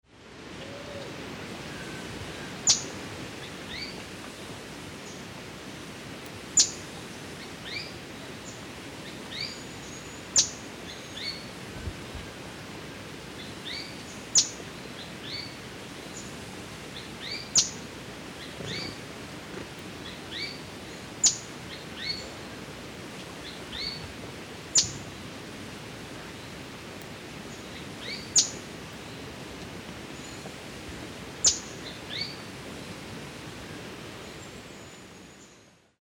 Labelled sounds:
Flavescent Flycatcher (Myiophobus flavicans)
- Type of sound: call
- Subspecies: flavicans
- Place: Pichincha: Tandayapa ridge 3 km SSW Tandayapa, Ecuador
- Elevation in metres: 2250
- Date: 1997-03-25 07:15